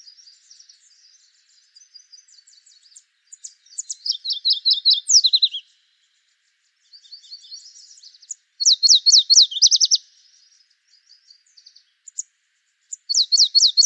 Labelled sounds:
American Yellow Warbler (Setophaga aestiva)